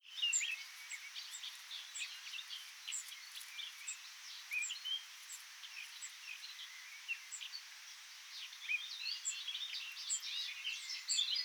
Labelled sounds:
Spotted Flycatcher (Muscicapa striata)
- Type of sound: song
- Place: Hesse (near Frankfurt am Main), Darmstadt, Hessen, Germany
- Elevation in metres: 100
- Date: 2022-05-27 13:00